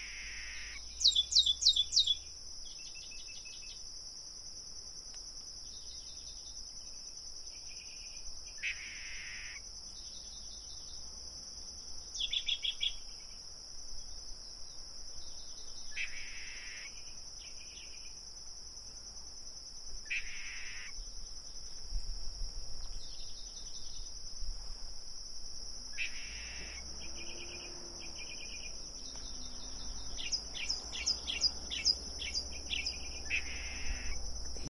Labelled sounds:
Small Tree Finch (Camarhynchus parvulus)
- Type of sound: song